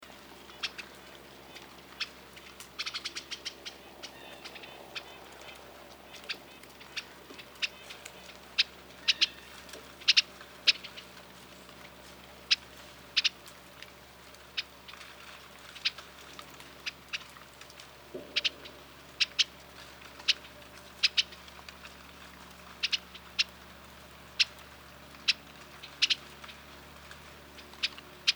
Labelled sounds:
Eastern Bluebird (Sialia sialis)
- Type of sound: call
- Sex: male
- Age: adult
- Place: Lancy Brook Wetlands Brookline / Mason, Hillsborough County, New Hampshire, United States
- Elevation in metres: 110
- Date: 2020-10-31 10:30